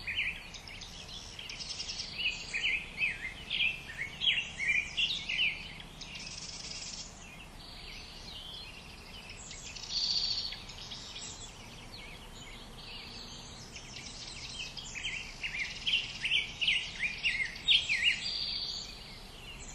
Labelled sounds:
Black-headed Grosbeak (Pheucticus melanocephalus)
- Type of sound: song